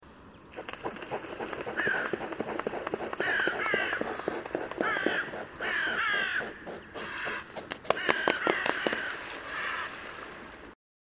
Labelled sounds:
Mute Swan (Cygnus olor)
- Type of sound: flight call
- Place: Joyeux, Ain, Auvergne-Rhône-Alpes, France
- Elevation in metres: 280
- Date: 2018-12-23 10:00
- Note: Bruit des cygnes au décollage